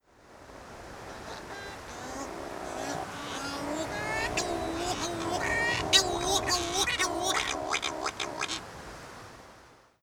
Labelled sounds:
Cory's Shearwater (Calonectris borealis)
- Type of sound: call
- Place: Povoação, São Miguel, Açores, Portugal
- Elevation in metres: 1
- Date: 2015-07-06 23:00